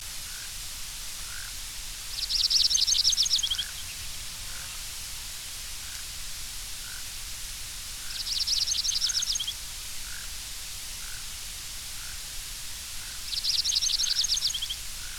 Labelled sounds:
Ochre-breasted Pipit (Anthus nattereri)
- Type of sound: song
- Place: Serra da Canastra, Minas Gerais, Brazil
- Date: 2004-08-03 06:15
- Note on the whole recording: ID certainty 100%. (Archiv. tape 329 side B track 23 seq. A)